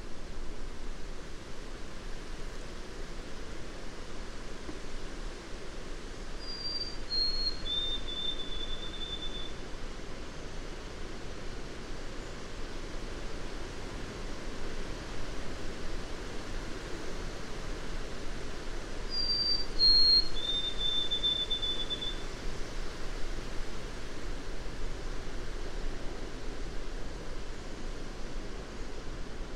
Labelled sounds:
White-throated Sparrow (Zonotrichia albicollis)
- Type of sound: song